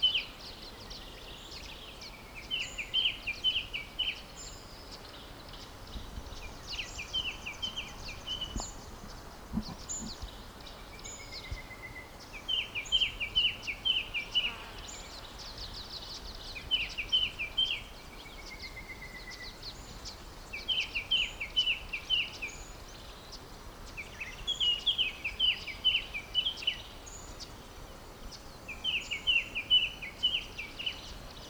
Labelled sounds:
White-browed Scrub Robin (Cercotrichas leucophrys)
- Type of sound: call